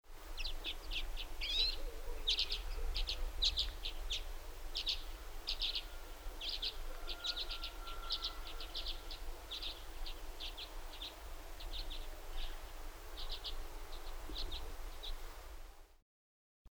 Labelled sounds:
Common Redpoll (Acanthis flammea)
- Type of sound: flight call
- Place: Gmina Lipowiec Kościelny (near Lipowiec Kościelny), mławski, mazowieckie, Poland
- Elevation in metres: 140
- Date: 2017-11-05 07:30